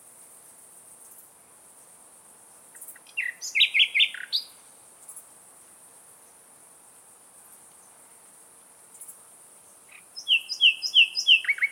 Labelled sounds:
Common Nightingale (Luscinia megarhynchos)
- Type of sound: song